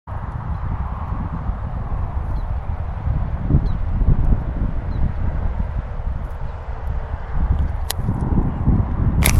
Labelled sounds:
Grey Partridge (Perdix perdix)
- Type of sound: call
- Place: Thurrock (near Grays), Essex, England, United Kingdom
- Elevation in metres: 30
- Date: 2005-05-10 10:00